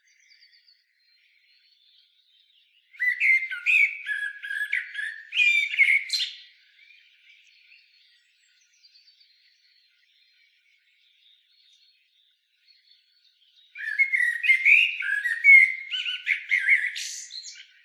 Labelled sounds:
Common Blackbird (Turdus merula)
- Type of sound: song